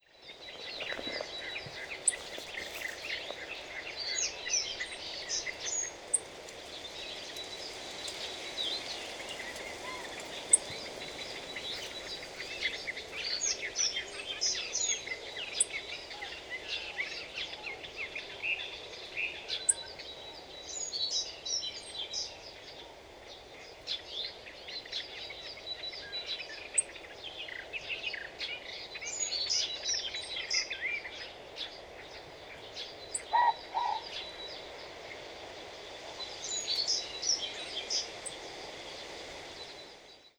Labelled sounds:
Tristram's Bunting (Emberiza tristrami)
- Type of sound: call
- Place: Muraviovka Park, Russian Federation
- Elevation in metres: 120
- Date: 2016-05-21 06:38